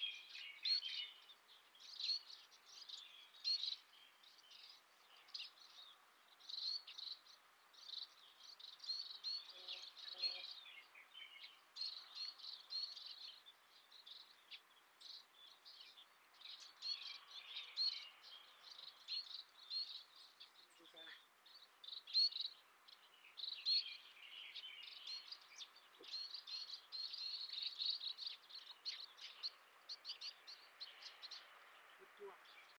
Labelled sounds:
White-rumped Munia (Lonchura striata)
- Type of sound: call